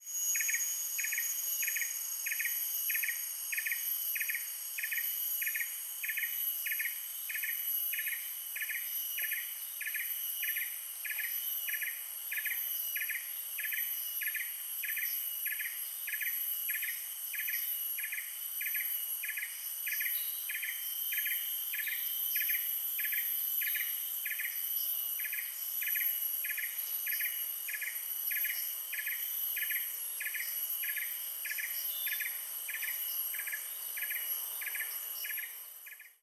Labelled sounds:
Blue-eared Barbet (Psilopogon duvaucelii)
- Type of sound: song
- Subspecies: duvaucelii
- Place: San Kala Khiri national park, Thailand
- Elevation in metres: 100
- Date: 2023-05-20 11:30